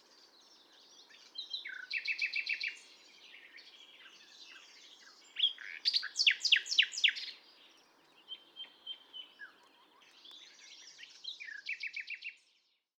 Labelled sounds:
Common Nightingale (Luscinia megarhynchos)
- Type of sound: song